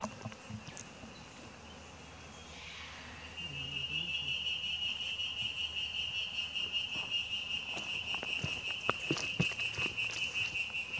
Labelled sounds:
Common Cicadabird (Edolisoma tenuirostre)
- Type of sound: song
- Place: Cotter River, Australian Capital Territory, Australia
- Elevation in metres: 800
- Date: 2020-12-05 09:37